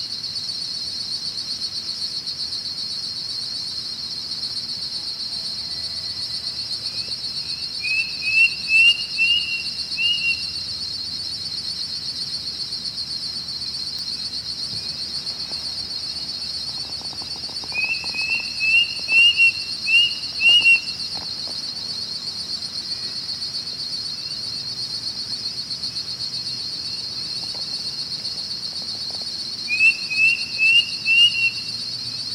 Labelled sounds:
Striped Cuckoo (Tapera naevia)
- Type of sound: song